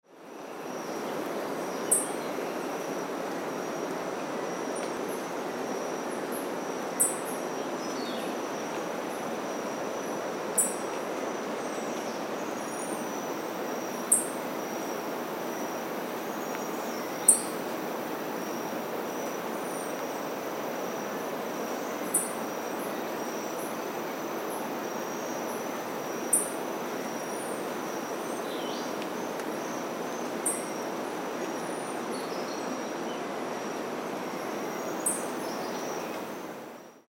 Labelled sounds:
Orange-billed Sparrow (Arremon aurantiirostris)
- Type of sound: call
- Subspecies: spectabilis
- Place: Copalinga Lodge, Zamora, Zamora Chinchipe, Ecuador
- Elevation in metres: 950
- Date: 2014-04-25 17:45